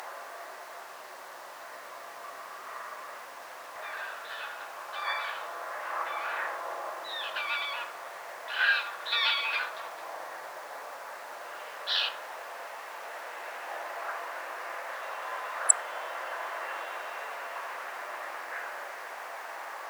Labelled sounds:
Greylag Goose (Anser anser)
- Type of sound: nocturnal flight call
- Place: Aljarafe (near Sanlúcar la Mayor), Sevilla, Andalucía, Spain
- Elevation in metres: 140
- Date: 2022-11-05 05:15
- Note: Recorded from the night call station, I think I hear an albifrons anser, could you help me if I'm wrong? Thank you